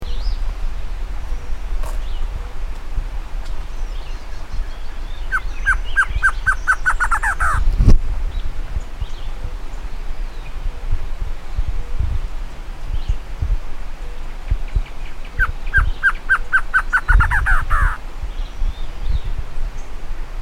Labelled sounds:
Silvery-cheeked Antshrike (Sakesphorus cristatus)
- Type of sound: song
- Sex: male
- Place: Palmeiras, Chapada Diamantina, Bahia., Brazil
- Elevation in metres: 750
- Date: 2010-02-09 10:00